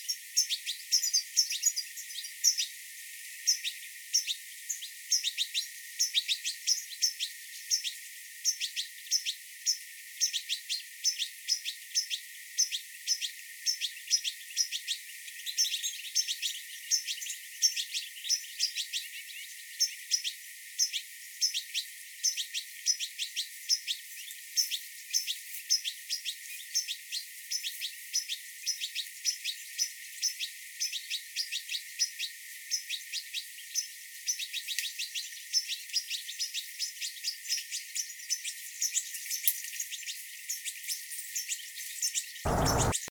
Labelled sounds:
European Goldfinch (Carduelis carduelis)
- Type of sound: call